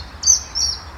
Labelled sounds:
Common Kingfisher (Alcedo atthis)
- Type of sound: call
- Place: Osterholz (near Ritterhude), Niedersachsen, Germany
- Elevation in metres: 5
- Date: 2019-03-29 10:00